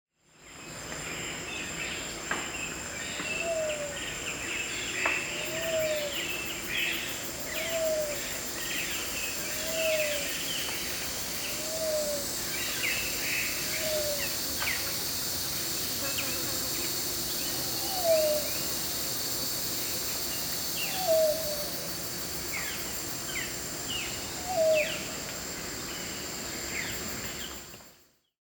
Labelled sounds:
Blue-capped Fruit Dove (Ptilinopus monacha)
- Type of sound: song
- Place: Weda, Central Halmahera, North Maluku, Indonesia
- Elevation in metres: 80
- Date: 2019-09-01 08:30